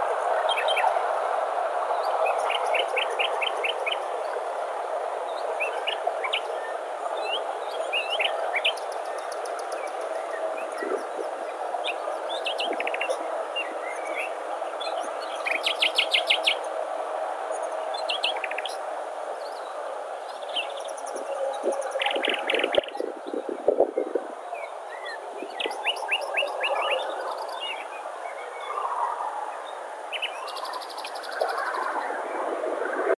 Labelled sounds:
Common Nightingale (Luscinia megarhynchos)
- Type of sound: song